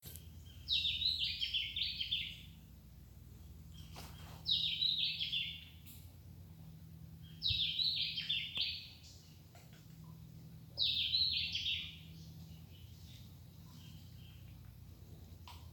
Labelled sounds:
Lemon-bellied Flyrobin (Microeca flavigaster)
- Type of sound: song
- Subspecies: flavigaster
- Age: adult
- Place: East Point, Darwin Municipality, Northern Territory, Australia
- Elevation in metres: 20
- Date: 2021-10-10 13:00
- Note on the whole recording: repetitive song phrase